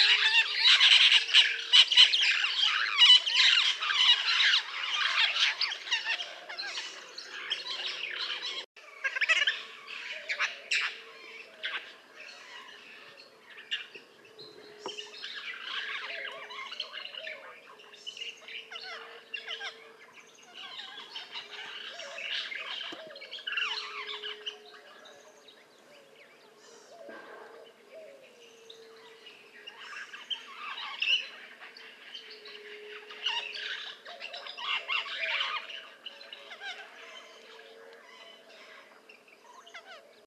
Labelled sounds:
White-fronted Amazon (Amazona albifrons)
- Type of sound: call